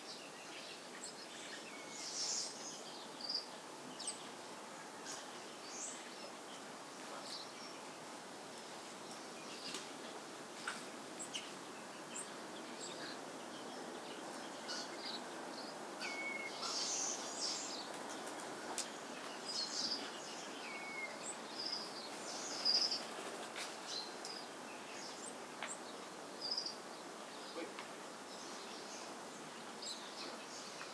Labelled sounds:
Goldcrest (Regulus regulus)
- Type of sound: call, flight call
- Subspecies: regulus
- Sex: male
- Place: Knott End-on-Sea, Fylde, Lancashire, England, United Kingdom
- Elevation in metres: 0
- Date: 2019-11-04 08:07